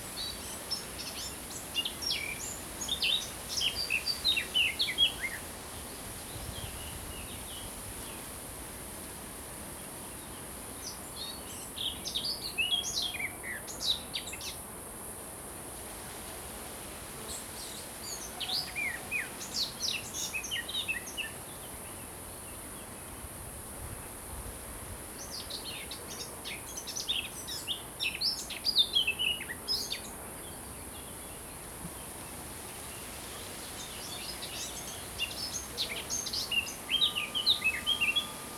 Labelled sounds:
Eurasian Blackcap (Sylvia atricapilla)
- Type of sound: song